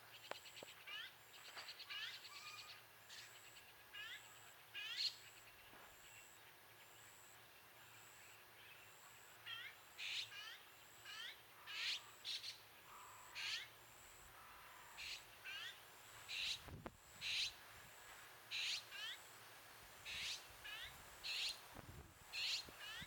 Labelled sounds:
Azure-winged Magpie (Cyanopica cyanus)
- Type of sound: call
- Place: Karuizawa, Kitasaku District, Nagano, Japan
- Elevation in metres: 1000
- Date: 2023-05-31 13:09